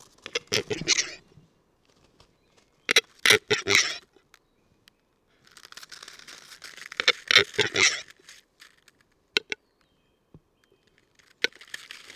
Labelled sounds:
Western Capercaillie (Tetrao urogallus)
- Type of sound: song
- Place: Grande-Rivière Château, Jura, Bourgogne-Franche-Comté, France
- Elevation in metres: 1100
- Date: 2021-04-14 06:30